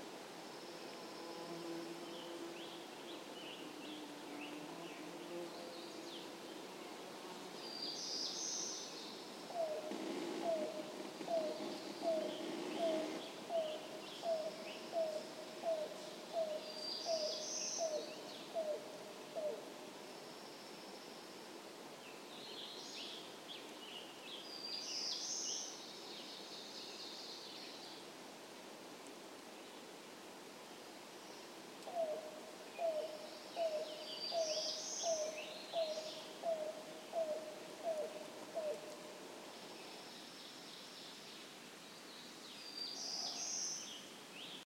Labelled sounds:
Yellow-billed Cuckoo (Coccyzus americanus)
- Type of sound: song